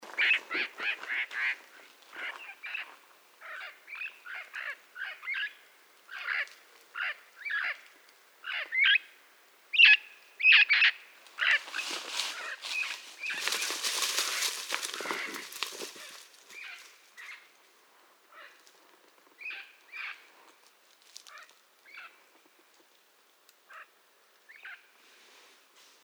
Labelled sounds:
Lilac-crowned Amazon (Amazona finschi)
- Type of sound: call
- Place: Rancho Santa Barbara, Sonora, Mexico
- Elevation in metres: 1100
- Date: 2016-03-22 08:53
- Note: calls by a pair in flight